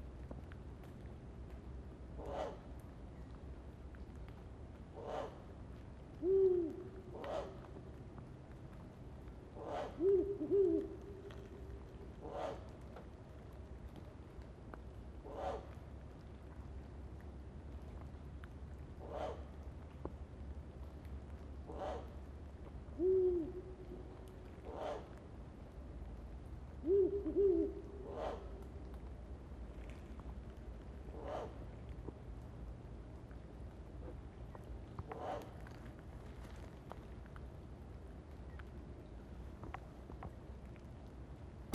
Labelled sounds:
Ural Owl (Strix uralensis)
- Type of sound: song